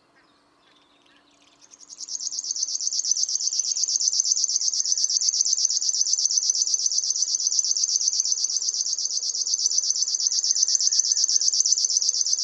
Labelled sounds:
River Warbler (Locustella fluviatilis)
- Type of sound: song